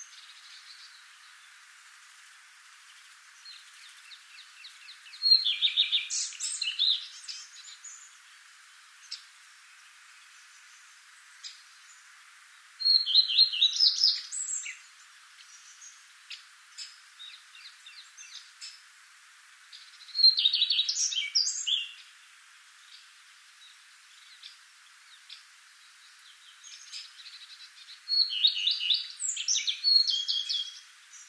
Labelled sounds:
Common Redstart (Phoenicurus phoenicurus)
- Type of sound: Song